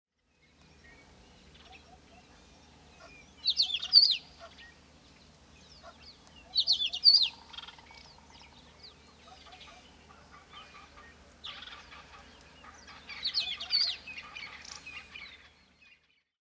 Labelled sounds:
Yellow-fronted Canary (Crithagra mozambica)
- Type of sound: song
- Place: Manyeleti Game Reserve, South Africa
- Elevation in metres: 360
- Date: 2023-08-31 07:30